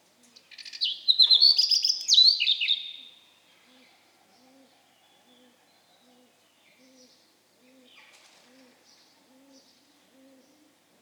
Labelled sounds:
Common Redstart (Phoenicurus phoenicurus)